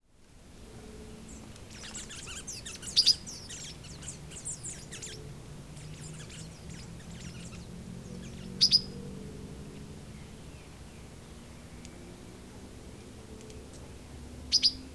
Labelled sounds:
Violaceous Euphonia (Euphonia violacea)
- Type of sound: song
- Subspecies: aurantiicollis
- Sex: male
- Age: adult
- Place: Serra dos Cocais, Valinhos, São Paulo, Brazil
- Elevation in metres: 800
- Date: 2020-09-06 07:30